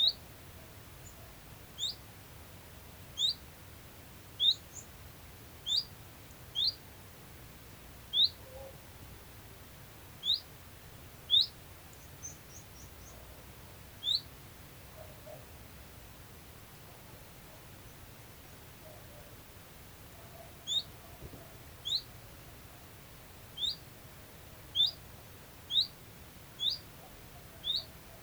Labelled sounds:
Common Chiffchaff (Phylloscopus collybita)
- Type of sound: call